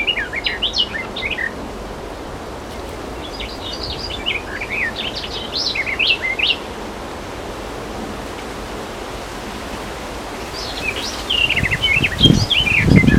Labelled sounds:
Garden Warbler (Sylvia borin)
- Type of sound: song